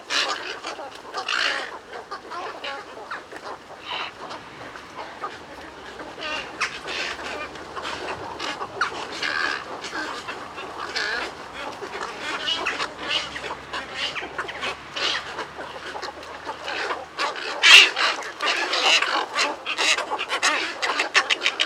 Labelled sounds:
Western Cattle Egret (Bubulcus ibis)